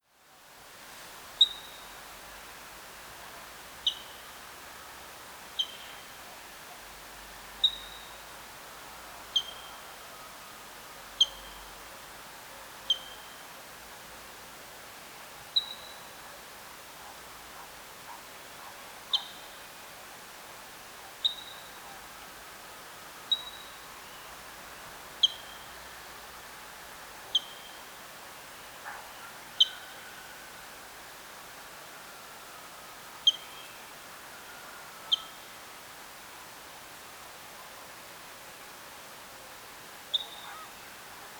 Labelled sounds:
Little Grebe (Tachybaptus ruficollis)
- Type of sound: call
- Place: Mata Nacional das Dunas de Vila Real de Santo António (near Vila Real de Santo António), Vila Real de Santo António, Faro, Portugal
- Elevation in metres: 0
- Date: 2020-01-05 08:49
- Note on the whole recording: Recorder: Zoom H1n. External Microphone: BOYA BY-MM1 Editing: Audacity (High-pass filter 2000Hz/6dB, sound normalized to -3dB)